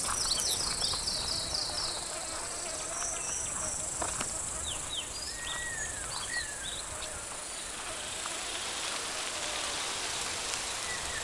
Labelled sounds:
Giant Coua (Coua gigas)
- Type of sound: song